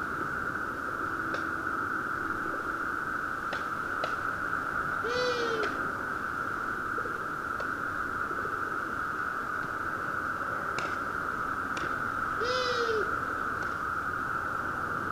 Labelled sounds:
Long-eared Owl (Asio otus)